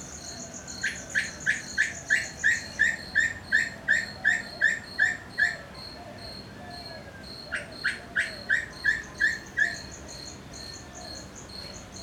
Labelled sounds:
Ferruginous Pygmy Owl (Glaucidium brasilianum)
- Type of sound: song